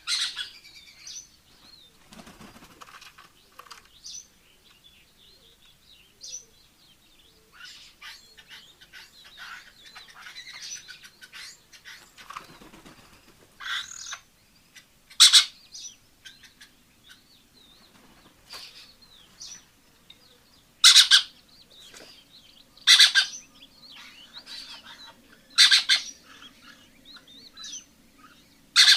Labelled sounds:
Lesser Kestrel (Falco naumanni)